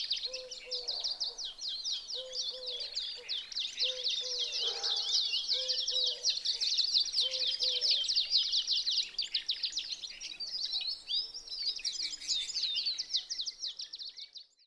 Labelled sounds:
Atlantic Canary (Serinus canaria)
- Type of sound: song